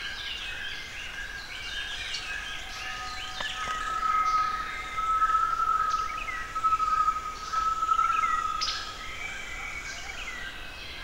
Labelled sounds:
Great Tinamou (Tinamus major)
- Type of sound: song
- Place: Bonampak, Chiapas, Mexico
- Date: 2003-04-10 10:00
- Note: ID certainty 100%. (Archiv. tape 165 side A track 2 seq. A)